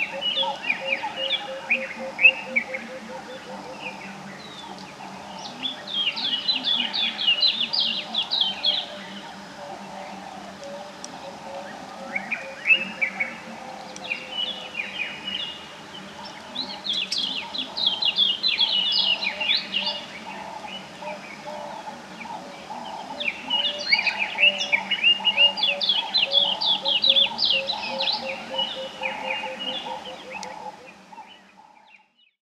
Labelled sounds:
Southern Yellow White-eye (Zosterops anderssoni)
- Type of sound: song